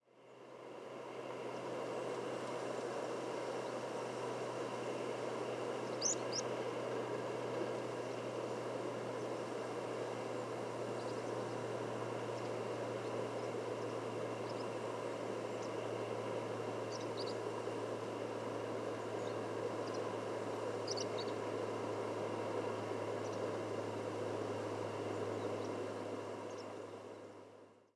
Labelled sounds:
Meadow Pipit (Anthus pratensis)
- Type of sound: call, flight call
- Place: Landsort, Nynäshamn Municipality, Stockholms län, Sweden
- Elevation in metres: 10
- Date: 2023-09-25 07:00